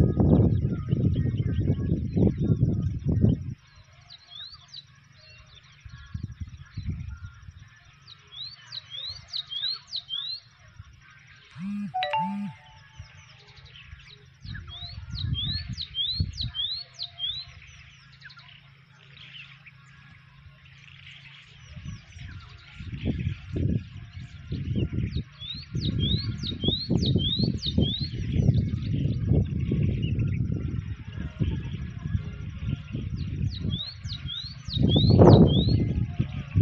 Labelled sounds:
Golden-breasted Bunting (Emberiza flaviventris)
- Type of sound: song